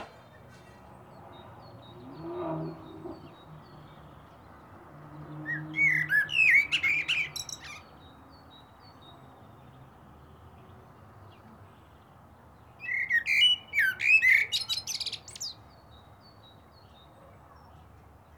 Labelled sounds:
Common Blackbird (Turdus merula)